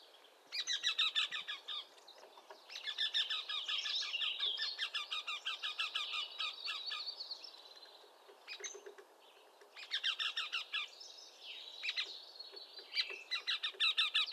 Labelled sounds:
Hairy Woodpecker (Leuconotopicus villosus)
- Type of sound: alarm call